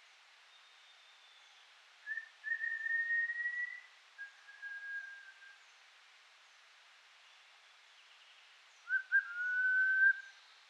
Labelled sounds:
Western Striolated Puffbird (Nystalus obamai)
- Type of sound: call